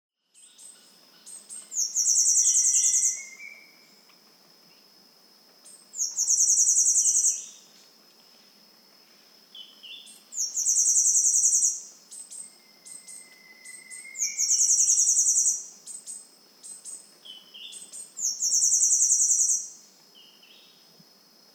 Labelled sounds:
Temminck's Seedeater (Sporophila falcirostris)
- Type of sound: song
- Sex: male
- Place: Fazenda montes claros, Sao Jose dos Campos, state of Sao Paulo, Brazil
- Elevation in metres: 700
- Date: 2012-05-06 07:00